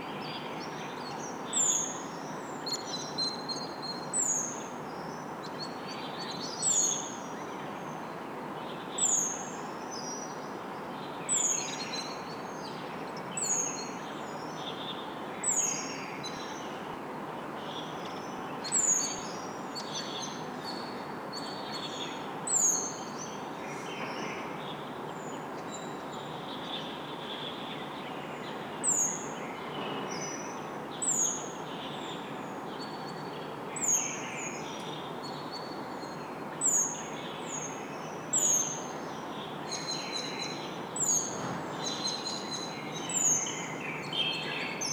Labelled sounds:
Chinese Blackbird (Turdus mandarinus)